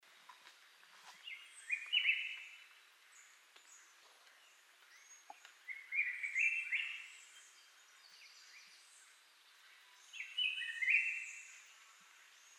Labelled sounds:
Yellow Grosbeak (Pheucticus chrysopeplus)
- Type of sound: song
- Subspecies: aurantiacus
- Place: Campamento El Triunfo, Chiapas, Mexico
- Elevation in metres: 1900
- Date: 2015-03-24 07:09